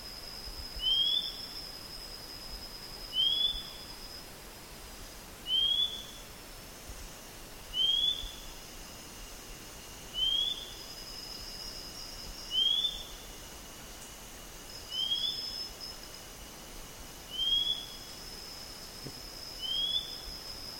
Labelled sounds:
Tawny-crowned Greenlet (Tunchiornis ochraceiceps)
- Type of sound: song
- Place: Toro 1000 camp, Saslaya BOSAWAS, Nicaragua
- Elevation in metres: 1000
- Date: 2016-03-15 16:30